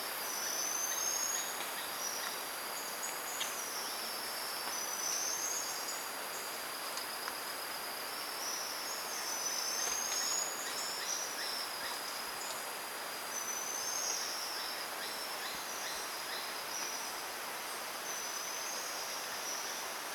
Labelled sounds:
Black-streaked Puffbird (Malacoptila fulvogularis)
- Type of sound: song
- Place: Wild Sumaco, Napo, Ecuador
- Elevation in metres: 1500
- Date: 2021-09-15 12:00